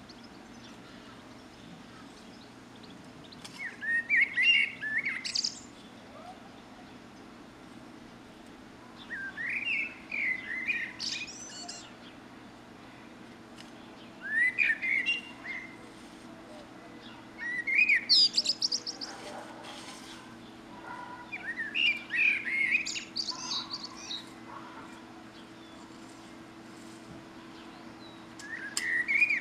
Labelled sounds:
Common Blackbird (Turdus merula)
- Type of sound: song